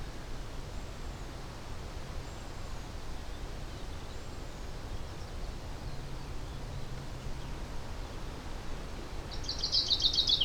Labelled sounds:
Common Chaffinch (Fringilla coelebs)
- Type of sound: song